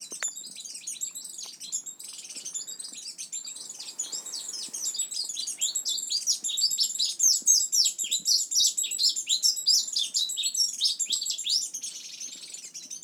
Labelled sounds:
Citrine Warbler (Myiothlypis luteoviridis)
- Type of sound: duet, song
- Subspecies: striaticeps
- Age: adult
- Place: Cresta San Lorenzo, Amazonas, Peru
- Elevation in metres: 3100
- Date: 2022-11-17 08:15